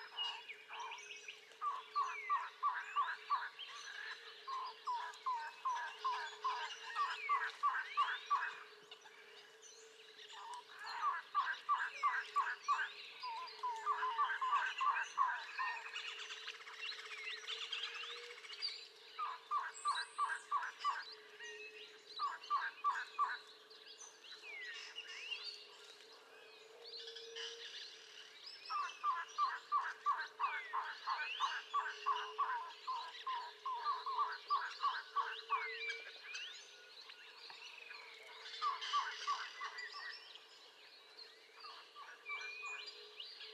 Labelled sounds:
Golden-cheeked Woodpecker (Melanerpes chrysogenys)